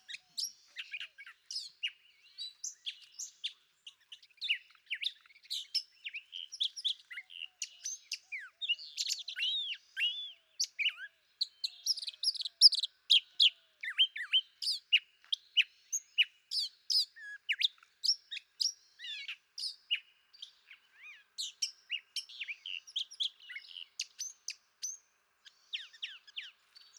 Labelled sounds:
Ocellated Thrasher (Toxostoma ocellatum)
- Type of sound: song
- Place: San Pablo Etla, San Pablo Etla, Oaxaca, Mexico
- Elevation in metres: 1800
- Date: 2021-03-12 07:30